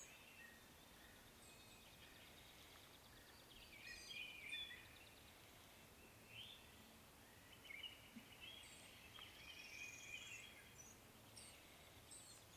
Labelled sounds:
Blue-grey Gnatcatcher (Polioptila caerulea)
- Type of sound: call